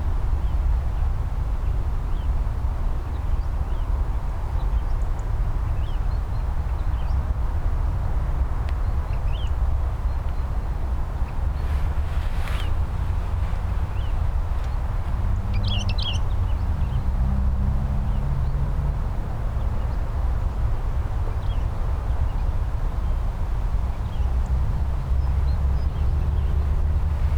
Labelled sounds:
Woodlark (Lullula arborea)
- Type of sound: flight call
- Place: Chaudfontaine, Liège, Wallonie, Belgium
- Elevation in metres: 100
- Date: 2022-10-16 10:00